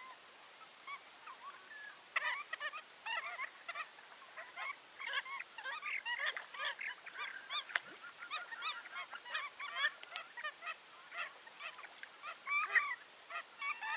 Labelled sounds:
Hooded Grebe (Podiceps gallardoi)